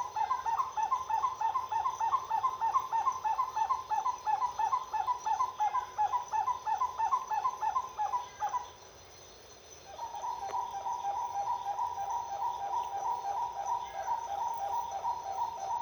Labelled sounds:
Spot-winged Wood Quail (Odontophorus capueira)